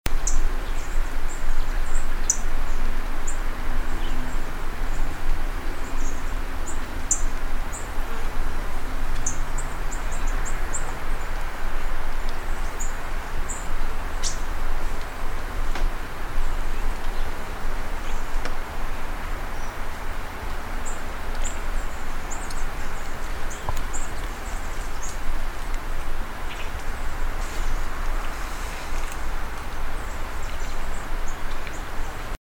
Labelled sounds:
Orange-crowned Warbler (Leiothlypis celata)
- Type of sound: call
- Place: Swan Lake, Victoria, Vancouver Island, BC, Canada
- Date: 2012-09-02 10:46